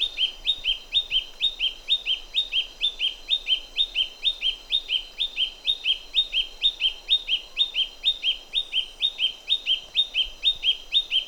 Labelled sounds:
Little Spiderhunter (Arachnothera longirostra)
- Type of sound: song